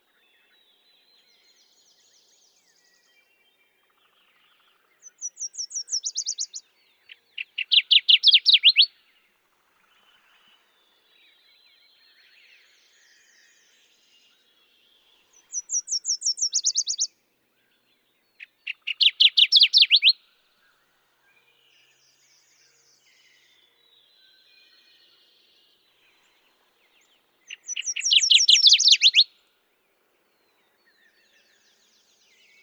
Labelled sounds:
Kirtland's Warbler (Setophaga kirtlandii)
- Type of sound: song